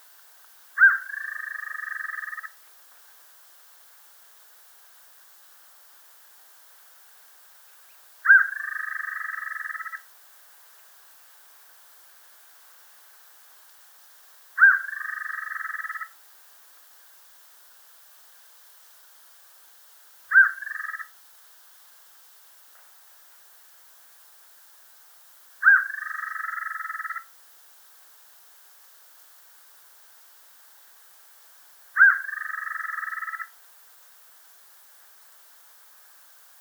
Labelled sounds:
Black-crowned Antshrike (Thamnophilus atrinucha)
- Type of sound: call